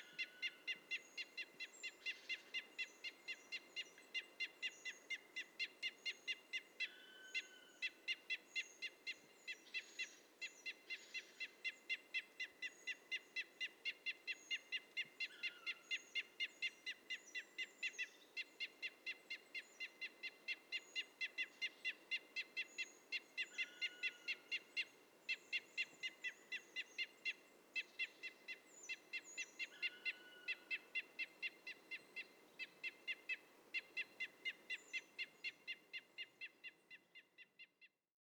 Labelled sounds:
Red Crossbill (Loxia curvirostra)